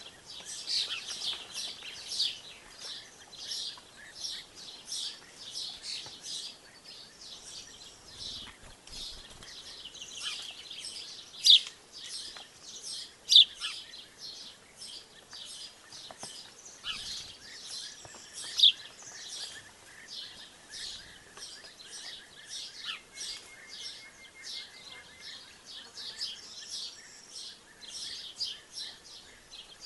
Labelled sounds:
House Sparrow (Passer domesticus)